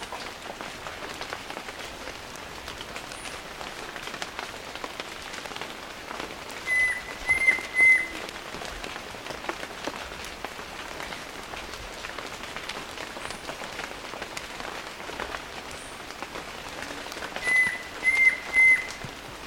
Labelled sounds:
White-bellied Antpitta (Grallaria hypoleuca)